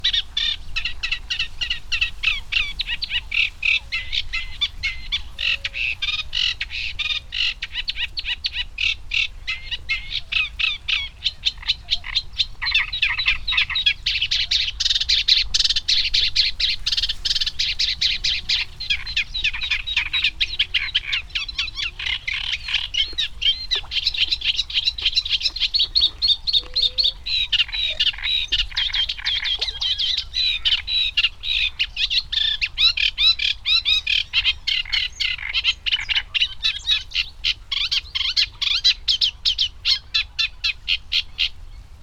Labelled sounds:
Eurasian Reed Warbler (Acrocephalus scirpaceus)
- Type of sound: song
- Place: Mas cacharel, Saintes-Maries-de-la-Mer, Bouches-du-Rhone, Provence-Alpes-Côte d'Azur, France
- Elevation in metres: 0
- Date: 2023-04-27 08:30